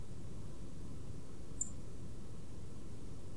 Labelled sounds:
Song Thrush (Turdus philomelos)
- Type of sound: flight call, nocturnal flight call
- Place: Great Britain (near Hunmanby), North Yorkshire, England, United Kingdom
- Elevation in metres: 60
- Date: 2020-10-02 03:28